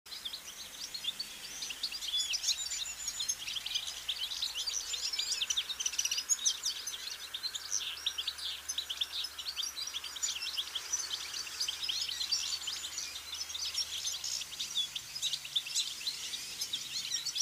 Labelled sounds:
European Goldfinch (Carduelis carduelis)
- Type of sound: call, subsong
- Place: refugio de la serpiente, estepa, Sevilla, Andalucía, Spain
- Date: 2015-12-21